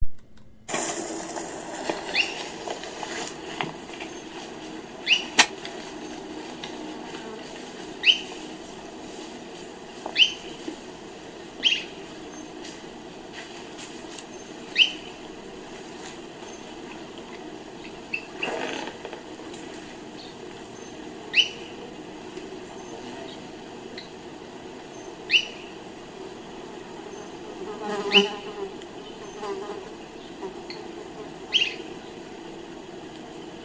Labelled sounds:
Stripe-necked Tody-Tyrant (Hemitriccus striaticollis)
- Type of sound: call
- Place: Morro de Calzada, San Martin, Peru
- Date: 2008-07-25 15:42
- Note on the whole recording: sustained response to playback long after tape turned off